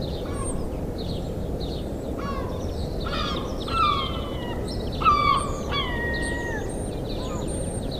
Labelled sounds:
European Herring Gull (Larus argentatus)
- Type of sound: call
- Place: Roosendaal, Roosendaal, Noord-Brabant, Netherlands
- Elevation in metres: 10
- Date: 2020-04-09 07:20